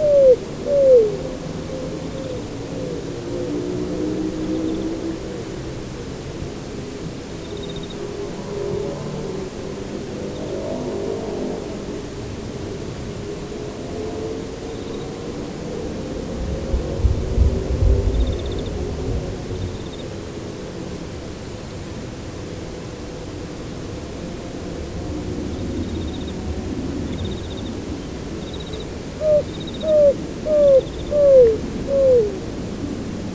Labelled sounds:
Greater Roadrunner (Geococcyx californianus)
- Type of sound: call